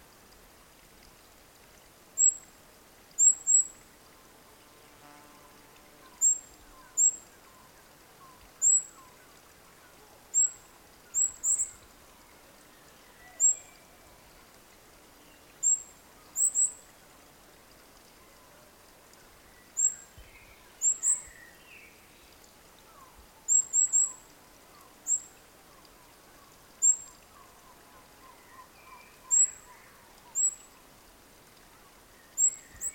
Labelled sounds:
Goldcrest (Regulus regulus)
- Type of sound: call